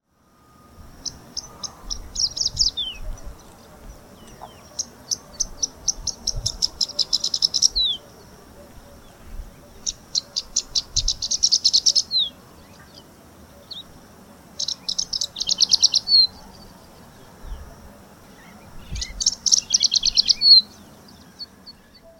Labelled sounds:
Singing Bush Lark (Mirafra cantillans)
- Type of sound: song
- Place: Salalah, Dhofar, Oman
- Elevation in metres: 10
- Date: 2012-11-21 08:00